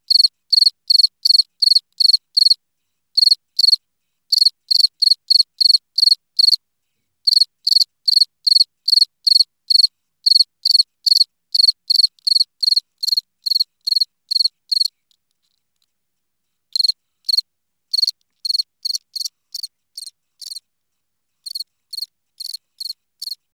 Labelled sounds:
Two-spotted Cricket (Gryllus bimaculatus)
- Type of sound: calling song
- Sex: male
- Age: adult
- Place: from pet shop, Netherlands
- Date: 1993-02-05
- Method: studio recording
- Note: roepen, hard, via mengpaneel, 19,5°C